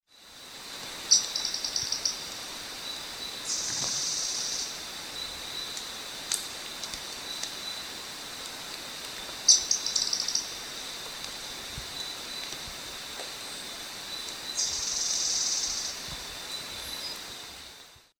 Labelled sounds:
Cinnamon Flycatcher (Pyrrhomyias cinnamomeus)
- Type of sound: call
- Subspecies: pyrrhopterus
- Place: Napo: 'Cabañas San Isidro', 1-2 km SW Cosanga, Ecuador
- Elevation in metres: 2050